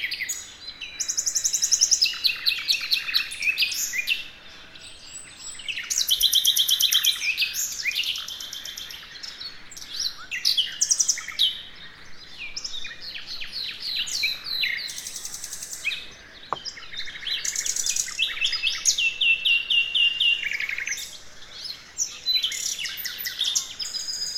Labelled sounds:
Common Nightingale (Luscinia megarhynchos)
- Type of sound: song